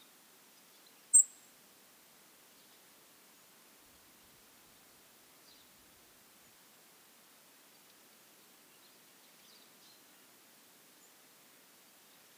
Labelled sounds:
European Robin (Erithacus rubecula)
- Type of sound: call, subsong
- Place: Cabranosa, Sagres, Vila do Bispo, Faro, Portugal
- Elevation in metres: 60
- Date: 2020-10-30 11:00